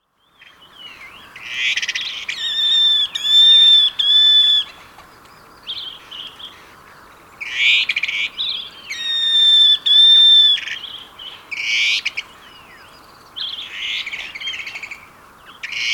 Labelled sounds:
Black-faced Laughingthrush (Trochalopteron affine)
- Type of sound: call, song
- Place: Rasuwa (near Chandanbari), Bagmati, Central Region, Nepal
- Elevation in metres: 2100
- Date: 2013-03-15 08:00